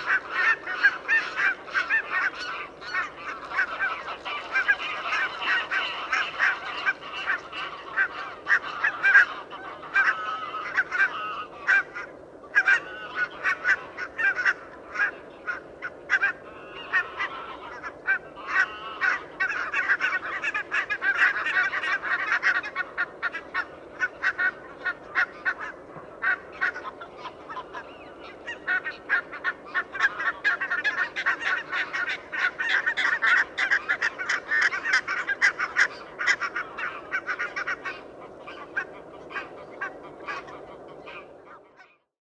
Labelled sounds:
Barnacle Goose (Branta leucopsis)
- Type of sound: call